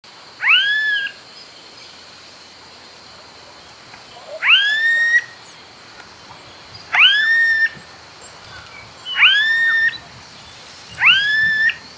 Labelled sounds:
Smooth-billed Ani (Crotophaga ani)
- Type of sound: song
- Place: Santa Rita do Novo Destino, Goiás, Chácara Jayrson, Brazil
- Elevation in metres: 500
- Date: 2018-06-29 9:09